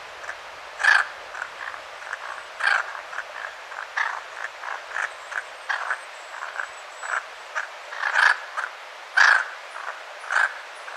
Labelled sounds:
Blue-banded Toucanet (Aulacorhynchus coeruleicinctis)
- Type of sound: song